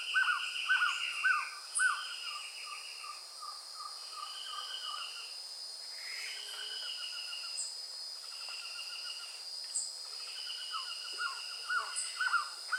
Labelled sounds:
Amazonian Trogon (Trogon ramonianus)
- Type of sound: song